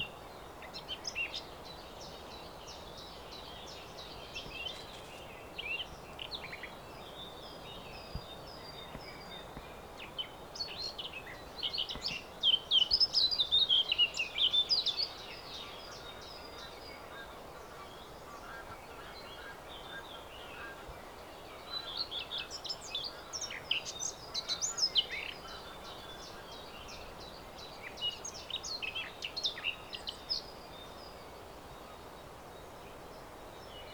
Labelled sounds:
Eurasian Blackcap (Sylvia atricapilla)
- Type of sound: song